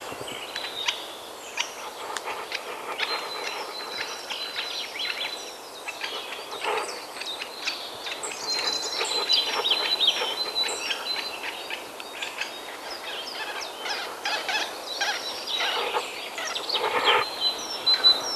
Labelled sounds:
Great Spotted Woodpecker (Dendrocopos major)
- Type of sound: call
- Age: juvenile
- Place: Siebentischwald, Augsburg, Bavarian Swabia, Bavaria, Germany
- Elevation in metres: 500
- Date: 2014-03-25 09:00